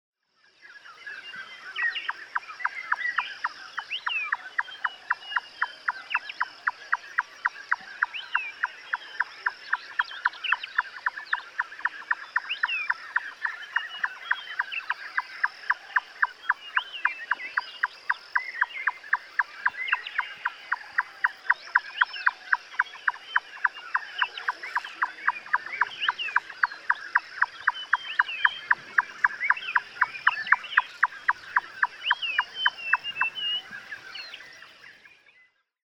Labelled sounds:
Swamp Nightjar (Caprimulgus natalensis)
- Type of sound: song
- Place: Kawambwa area, Luapula province, Zambia
- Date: 2016-09-17 05:15